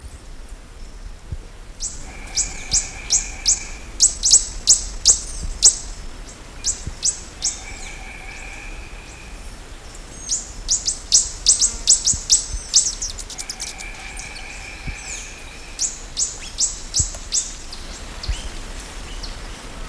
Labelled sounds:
Brown Violetear (Colibri delphinae)
- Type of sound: song
- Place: Lower escalera, Bolivar 200 -, Venezuela
- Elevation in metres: 1000
- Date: 1994-10-21 09:30